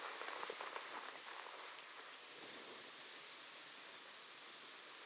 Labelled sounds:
Tree Pipit (Anthus trivialis)
- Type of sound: flight call
- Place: Zereg, Khovd, Mongolia
- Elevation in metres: 1100
- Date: 2022-09-04 08:30